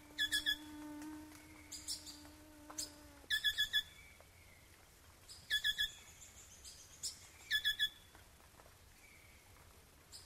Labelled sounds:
Boa Nova Tapaculo (Scytalopus gonzagai)
- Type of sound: call